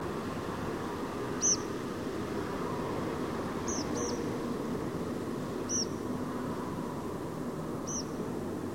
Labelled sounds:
Tree Pipit (Anthus trivialis)
- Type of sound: call, flight call
- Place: Driel, Overbetuwe, Gelderland, Netherlands
- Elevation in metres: 10
- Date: 2019-08-31 05:30
- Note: very early record